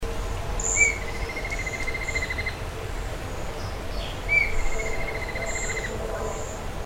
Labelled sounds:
Northern White-fringed Antwren (Formicivora intermedia)
- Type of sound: song
- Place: Parque Nacional Natural Macuira, Colombia
- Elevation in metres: 500
- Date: 2005-07-05 08:00